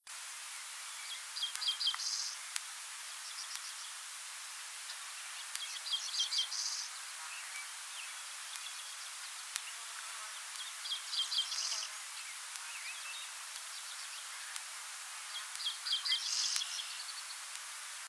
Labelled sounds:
Dickcissel (Spiza americana)
- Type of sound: song
- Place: Gettysburg National Military Park, Adams County, Pennsylvania, United States
- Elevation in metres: 170
- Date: 2017-06-26 09:00